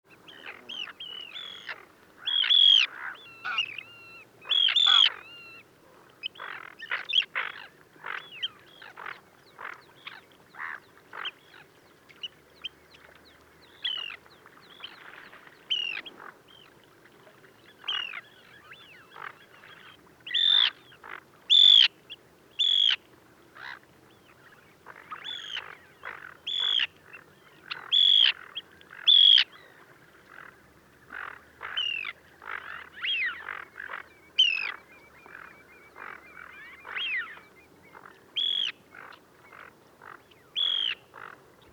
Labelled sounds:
Arctic Tern (Sterna paradisaea)
- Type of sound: call
- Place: Mývatn, Iceland
- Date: 2011-05-31 14:27